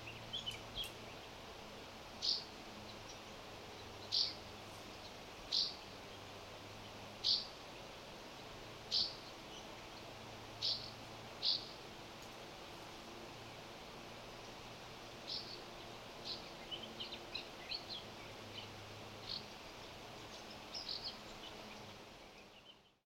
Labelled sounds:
Common House Martin (Delichon urbicum)
- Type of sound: flight call